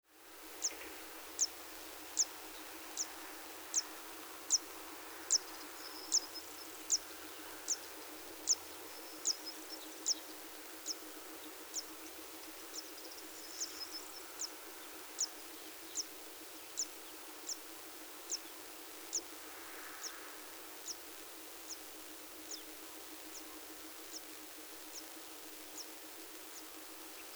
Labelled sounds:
Zitting Cisticola (Cisticola juncidis)
- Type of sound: song
- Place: Cape Greco, Famagusta, Cyprus
- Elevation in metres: 10
- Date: 1967-01-07 00:00